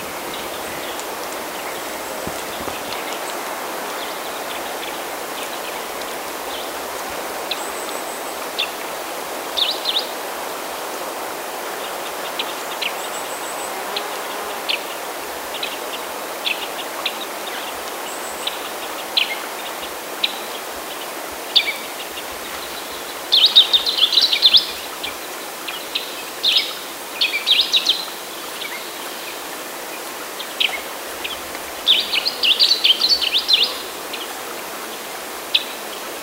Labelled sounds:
Red Crossbill (Loxia curvirostra)